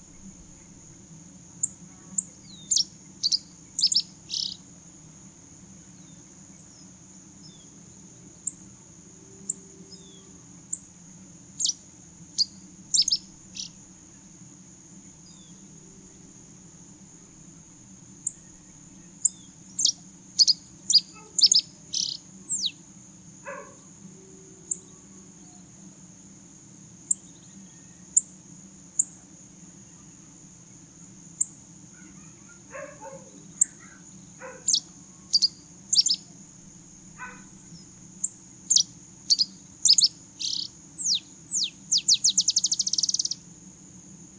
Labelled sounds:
Botteri's Sparrow (Peucaea botterii)
- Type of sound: song